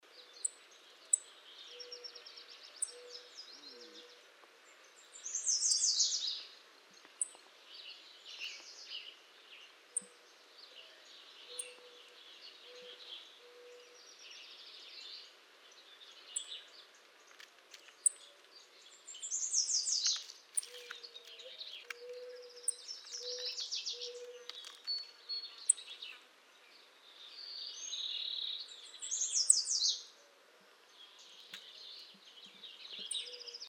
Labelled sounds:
Song Sparrow (Melospiza melodia)
- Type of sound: call, tick call
- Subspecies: fallax
- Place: San Bernardino National Wildlife Refuge, Cochise County, Arizona, United States
- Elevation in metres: 1100
- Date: 2015-05-25 09:19